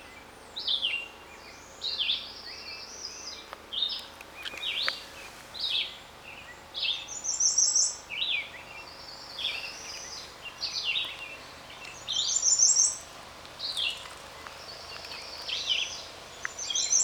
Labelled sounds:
American Redstart (Setophaga ruticilla)
- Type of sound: song